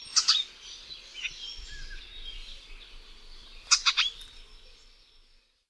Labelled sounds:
Icterine Warbler (Hippolais icterina)
- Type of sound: call
- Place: Gmina Białowieża (near Budy), hajnowski, podlaskie, Poland
- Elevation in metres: 160
- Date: 2011-05-22 07:00